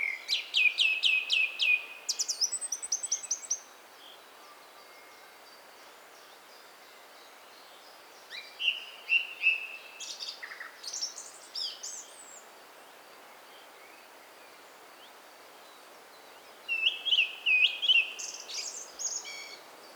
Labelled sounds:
Song Thrush (Turdus philomelos)
- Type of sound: song